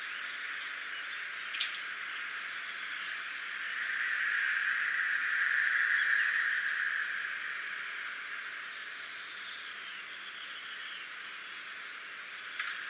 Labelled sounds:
Eurasian Woodcock (Scolopax rusticola)
- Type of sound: call, flight call
- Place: Straumsbukta SNI, Norway
- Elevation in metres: 10
- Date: 2013-06-02 18:00
- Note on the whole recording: H4n Telinga Stereo